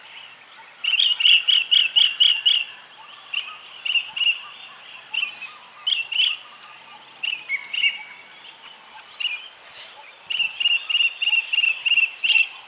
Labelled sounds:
Chestnut-headed Bee-eater (Merops leschenaulti)
- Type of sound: call
- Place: Kaeng Krachan. Nana Resort and adjacent farmland, Thailand
- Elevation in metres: 60
- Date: 2023-02-13 18:41